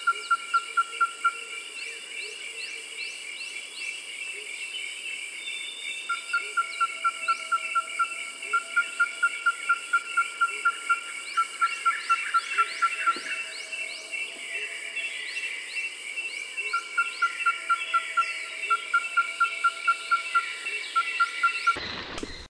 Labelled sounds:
Yellow-throated Tinkerbird (Pogoniulus subsulphureus)
- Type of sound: song